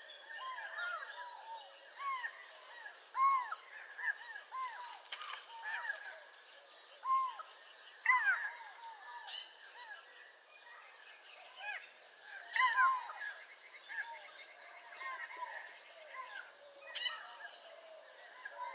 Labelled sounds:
Sinaloa Crow (Corvus sinaloae)
- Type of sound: call